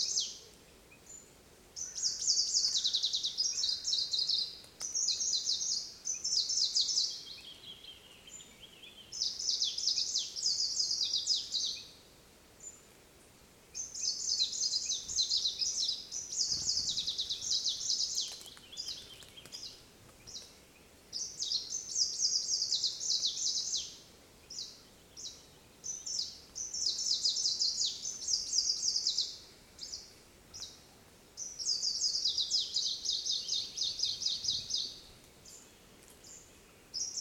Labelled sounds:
Greenish Warbler (Phylloscopus trochiloides)
- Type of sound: song